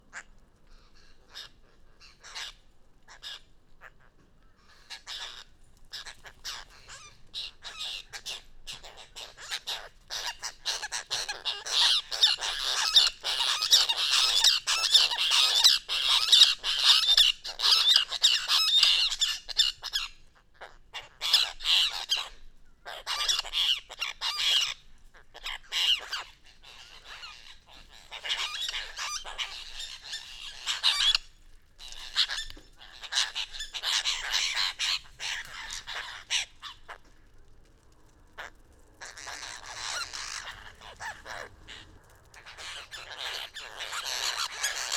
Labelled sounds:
Apostlebird (Struthidea cinerea)
- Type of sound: call
- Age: adult
- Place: Lansdowne, Katherine Municipality, Northern Territory, Australia
- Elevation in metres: 120
- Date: 2022-08-14 12:30
- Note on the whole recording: Recording normalized to -3decibels. Birds were in Coastal Hibiscus in garden. Social interaction, huddling, preening